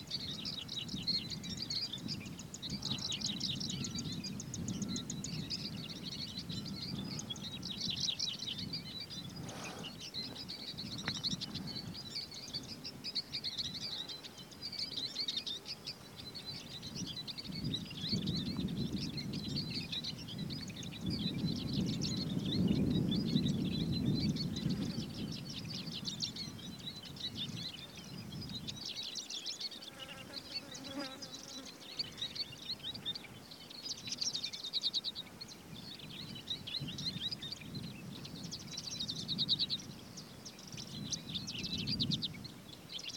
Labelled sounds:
Melodious Lark (Mirafra cheniana)
- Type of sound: song